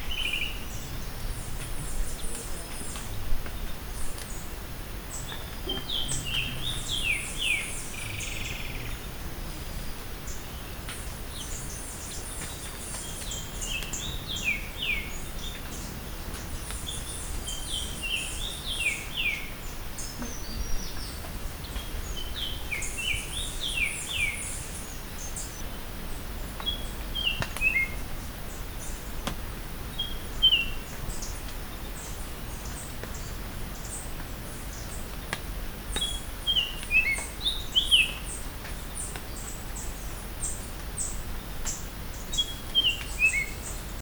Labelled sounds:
Black-thighed Grosbeak (Pheucticus tibialis)
- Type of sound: song